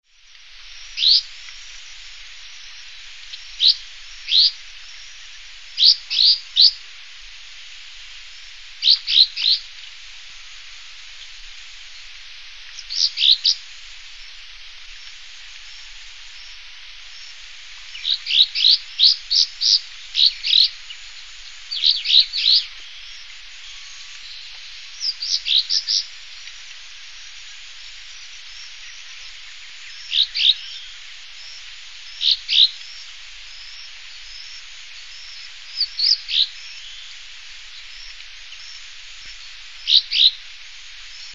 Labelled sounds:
White-winged Swallow (Tachycineta albiventer)
- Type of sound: song
- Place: Transpantaneira-Rio Pixaim, Pantanal, Brazil
- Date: 1990-11-14